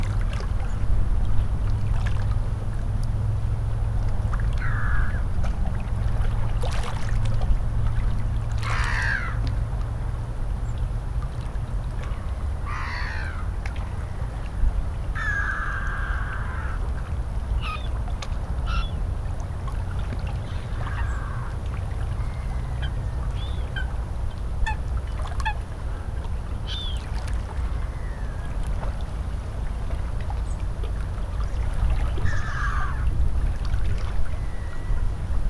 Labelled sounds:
Black-headed Gull (Chroicocephalus ridibundus)
- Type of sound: call
- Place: Nago-torbole, Trentino, Trentino-Alto Adige, Italy
- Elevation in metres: 60
- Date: 2019-12-15 13:00